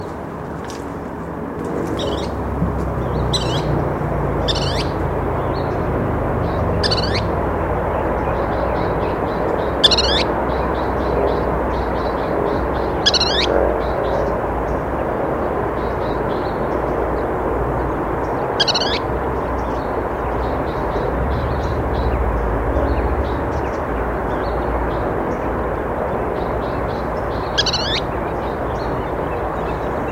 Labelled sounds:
Thick-billed Kingbird (Tyrannus crassirostris)
- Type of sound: call
- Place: Horsethief Canyon Park, San Dimas, Los Angeles County, California, United States
- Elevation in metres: 340
- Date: 2017-02-20 09:37
- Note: Recorded in a suburban park near a major highway (210). Rare bird in this area and recorded for documentation. Equipment: Sony PCM-M10 recorder, Sennheiser ME62 microphone, and a Telinga 22 inch parabolic dish. Edits to the file: trimmed